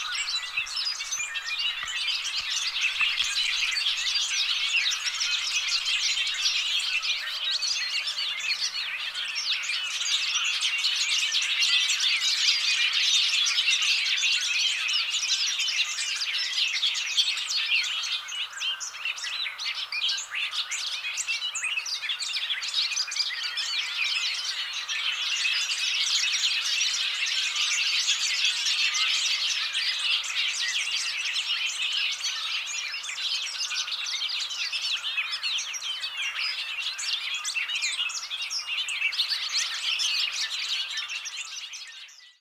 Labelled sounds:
Bobolink (Dolichonyx oryzivorus)
- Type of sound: song